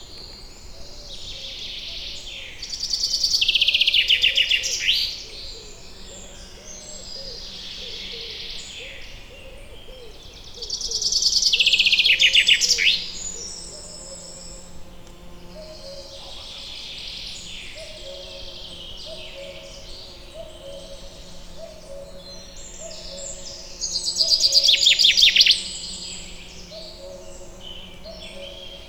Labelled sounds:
Common Chaffinch (Fringilla coelebs)
- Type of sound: song
- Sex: male
- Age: adult
- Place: Arrondissement de Poitiers (near Vouillé), Vienne, Nouvelle-Aquitaine, France
- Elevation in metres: 130
- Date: 2023-06-01 09:00